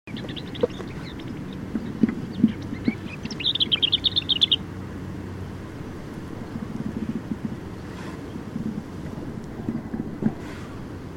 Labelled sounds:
Lesser Whitethroat (Curruca curruca)
- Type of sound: song, subsong
- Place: duin bij kazerne, Vlieland, Netherlands
- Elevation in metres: 0
- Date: 2010-05-01